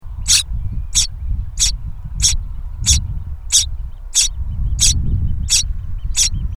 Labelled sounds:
Common Starling (Sturnus vulgaris)
- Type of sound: begging call
- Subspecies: zetlandicus
- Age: nestling
- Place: Road End (near Virkie), Shetland Islands, Scotland, United Kingdom
- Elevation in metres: 0
- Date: 2021-05-25 06:00
- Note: Begging calls from brood in hollow fence post